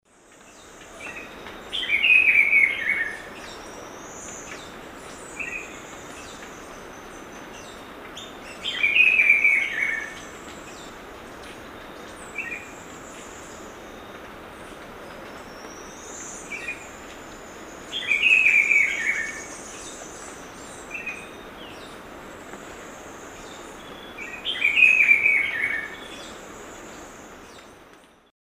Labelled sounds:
Black-billed Peppershrike (Cyclarhis nigrirostris)
- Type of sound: song
- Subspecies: atrirostris
- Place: Esmeraldas: El Cristal Alto, Río Pachamama valley, Ecuador
- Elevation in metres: 1250